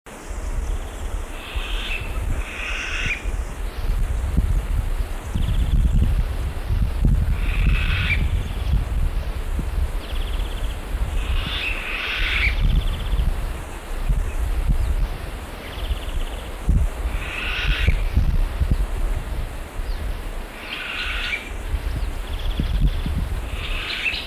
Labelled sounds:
Mountain Bamboo Partridge (Bambusicola fytchii)
- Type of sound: call, song
- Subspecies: fytchii
- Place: KM21, Doi Angkhang, Chiang Mai, Thailand
- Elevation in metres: 1800
- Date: 1996-12-22 07:30